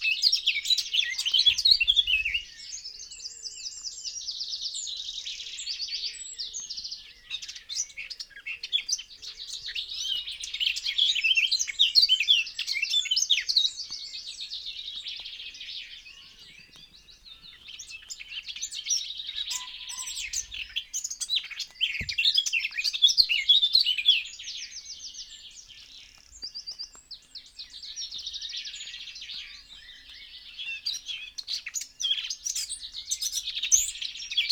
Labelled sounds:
Eurasian Blackcap (Sylvia atricapilla)
- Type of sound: song